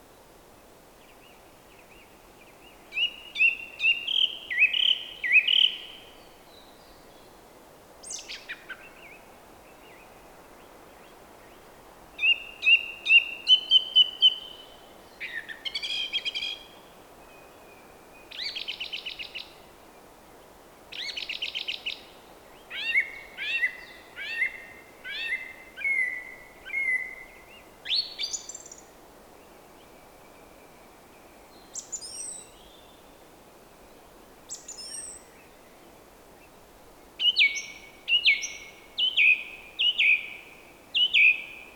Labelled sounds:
Song Thrush (Turdus philomelos)
- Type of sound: song